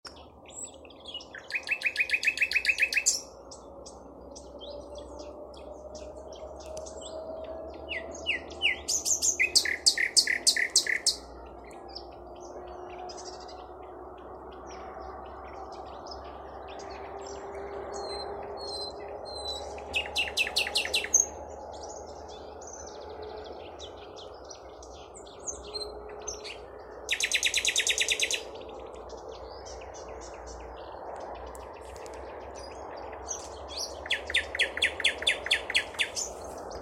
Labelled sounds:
Thrush Nightingale (Luscinia luscinia)
- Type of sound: song
- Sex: male
- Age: adult
- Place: Miercurea Ciuc, Municipiul Miercurea Ciuc, Județul Harghita, Romania
- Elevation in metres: 650
- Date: 2021-05-24 07:19
- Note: The recording wasn't modified significantly, only normalized. Actively singing male bird in a moist scurbland